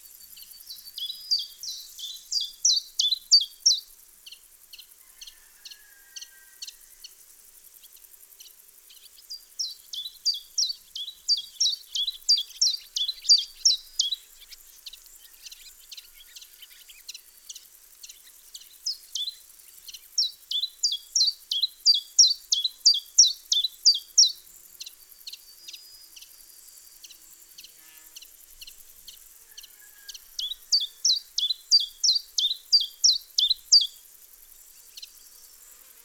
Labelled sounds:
Common Chiffchaff (Phylloscopus collybita)
- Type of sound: song